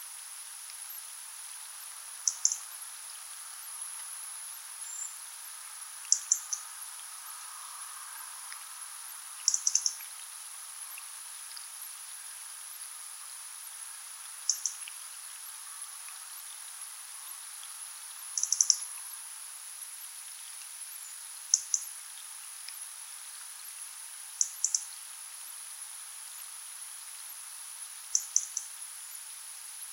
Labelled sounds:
European Robin (Erithacus rubecula)
- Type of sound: alarm call, call
- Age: adult
- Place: Hansmyra, Straumsbukta, Norway
- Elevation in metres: 90
- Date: 2019-08-24 06:00
- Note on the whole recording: Zoom H6 Telinga Pro-X overnight recording